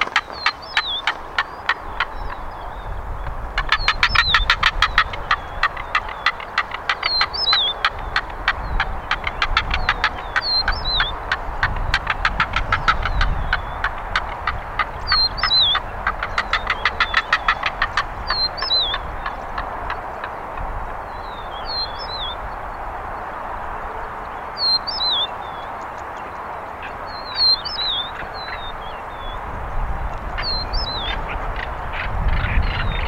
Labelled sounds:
Northern Black Korhaan (Afrotis afraoides)